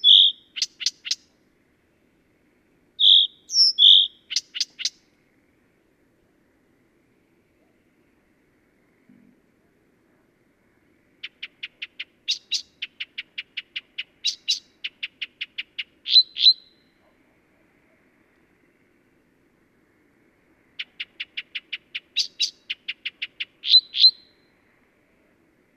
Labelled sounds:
Blyth's Reed Warbler (Acrocephalus dumetorum)
- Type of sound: song